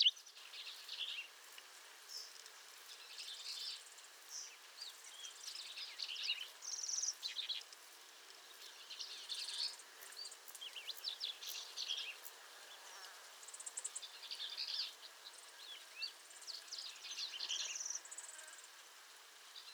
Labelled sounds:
Green-tailed Towhee (Pipilo chlorurus)